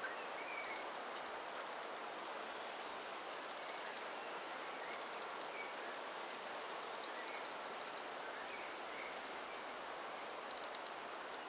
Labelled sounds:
European Robin (Erithacus rubecula)
- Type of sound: alarm call